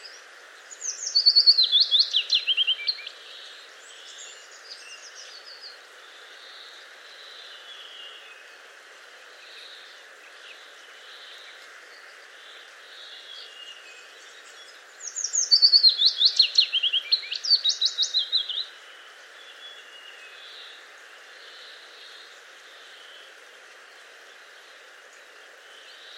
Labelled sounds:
Willow Warbler (Phylloscopus trochilus)
- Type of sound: song
- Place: Dividal, Målselv, Troms, Norway
- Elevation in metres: 420
- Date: 2014-06-22 06:00